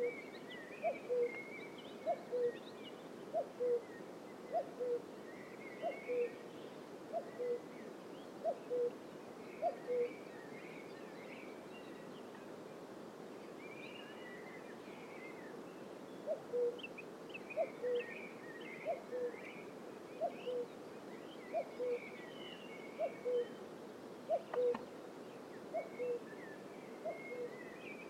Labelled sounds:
Common Cuckoo (Cuculus canorus)